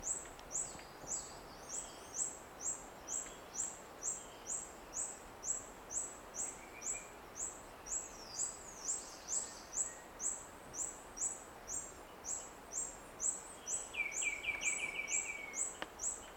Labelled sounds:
White-throated Daggerbill (Schistes albogularis)
- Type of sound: song
- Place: Nanegalito (near Tandayapa), Distrito Metropolitano de Quito, Pichincha, Ecuador
- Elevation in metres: 1700
- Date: 2023-09-12 06:30